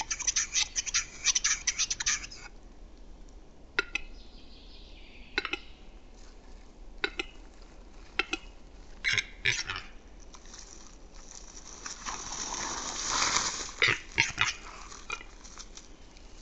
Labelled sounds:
Western Capercaillie (Tetrao urogallus)